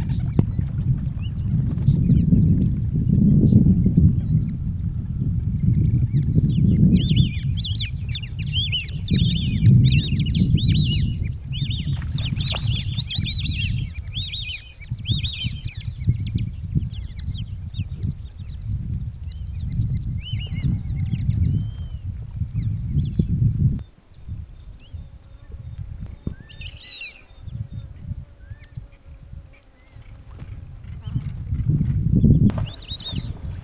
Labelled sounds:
White-faced Whistling Duck (Dendrocygna viduata)
- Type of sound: call